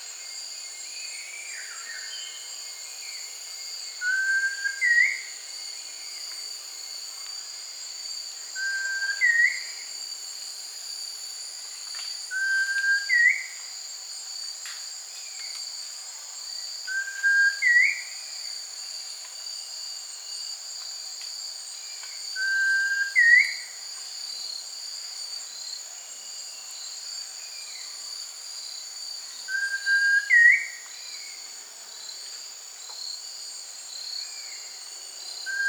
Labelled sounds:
Large Wren-Babbler (Turdinus macrodactylus)
- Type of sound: subsong